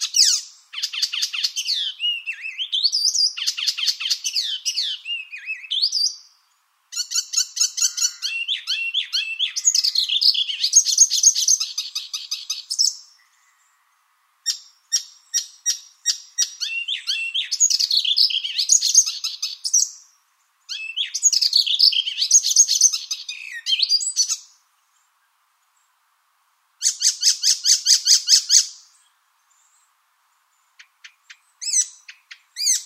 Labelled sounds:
Icterine Warbler (Hippolais icterina)
- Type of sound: song